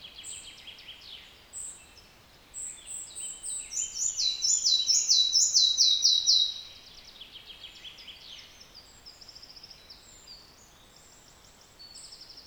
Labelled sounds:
Red-breasted Flycatcher (Ficedula parva)
- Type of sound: song